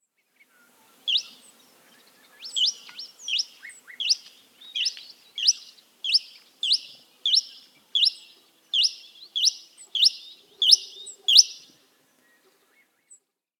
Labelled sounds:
Mulga Parrot (Psephotellus varius)
- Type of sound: call
- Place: Gluepot, South Australia, Australia
- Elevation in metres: 70
- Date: 2016-09-01 08:30